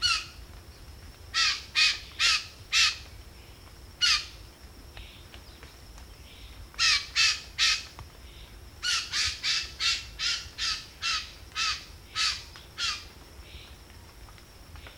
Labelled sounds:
Makira Honeyeater (Meliarchus sclateri)
- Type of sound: call